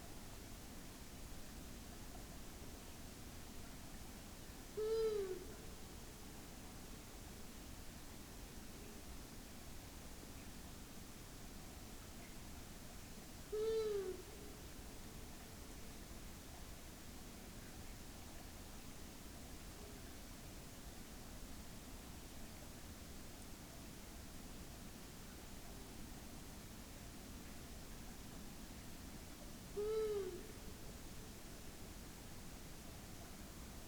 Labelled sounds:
Long-eared Owl (Asio otus)
- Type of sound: song